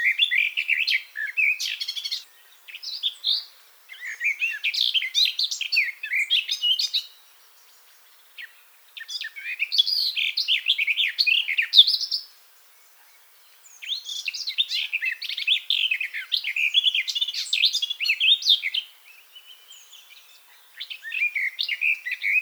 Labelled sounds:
Garden Warbler (Sylvia borin)
- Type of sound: song